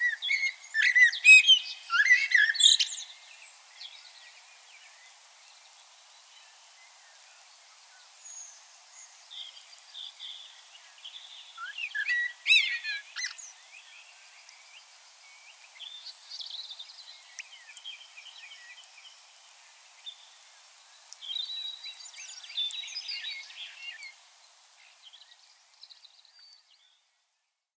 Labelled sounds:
Common Blackbird (Turdus merula)